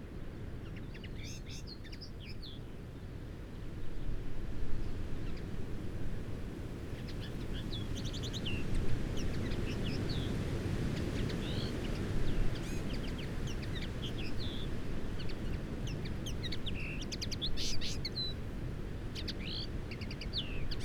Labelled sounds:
Common Linnet (Linaria cannabina)
- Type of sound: song